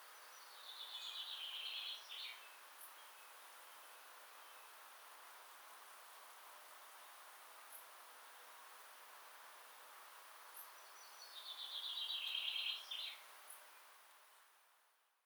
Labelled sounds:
Common Chaffinch (Fringilla coelebs)
- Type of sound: song